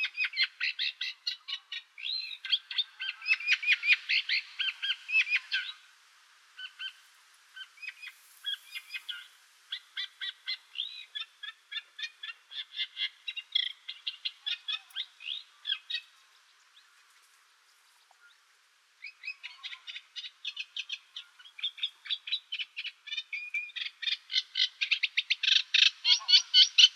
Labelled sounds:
Eurasian Reed Warbler (Acrocephalus scirpaceus)
- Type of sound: song